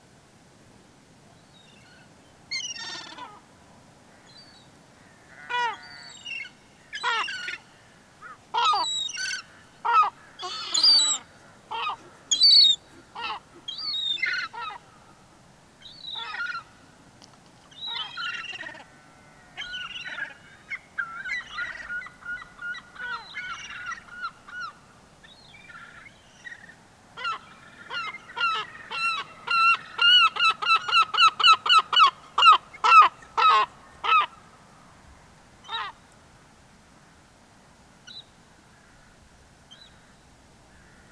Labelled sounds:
European Herring Gull (Larus argentatus)
- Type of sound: begging call, call
- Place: Ireland (near Ballyvoge), Cork, County Cork, Ireland
- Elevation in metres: 50
- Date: 2021-08-17 08:00